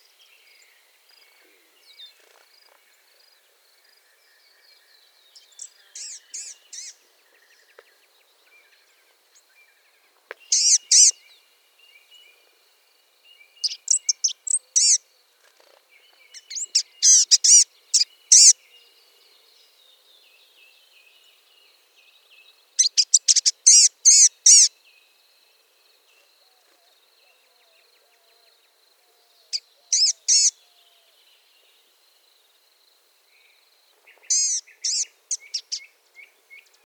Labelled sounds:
Blue-grey Gnatcatcher (Polioptila caerulea)